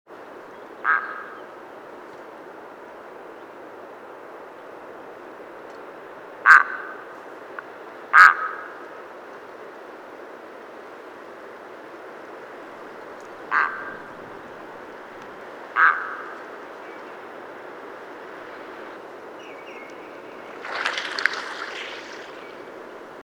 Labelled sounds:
Red-throated Loon (Gavia stellata)
- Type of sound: call
- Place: Knuthöjdmossen, Hällefors Närke, Sweden
- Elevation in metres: 190
- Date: 2011-05-01 08:36
- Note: anxiety call